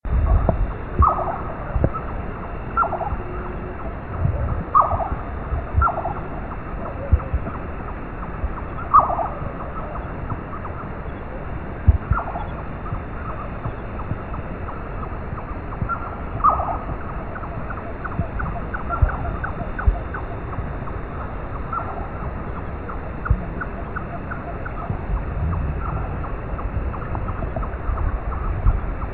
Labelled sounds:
Jerdon's Nightjar (Caprimulgus atripennis)
- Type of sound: call
- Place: Tamhini Ghat, India
- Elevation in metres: 650
- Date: 2011-03-16
- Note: On the mountains of Sahyadri/Western ghats